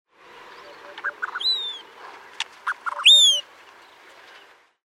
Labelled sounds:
Black-faced Sandgrouse (Pterocles decoratus)